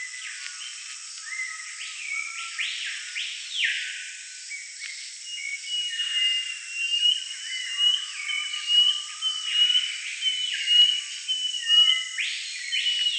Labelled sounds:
Cinereous Mourner (Laniocera hypopyrra)
- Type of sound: song